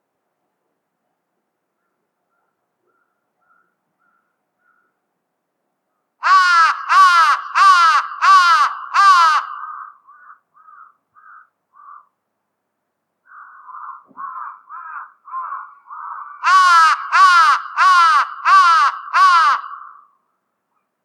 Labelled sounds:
Large-billed Crow (Corvus macrorhynchos)
- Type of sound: call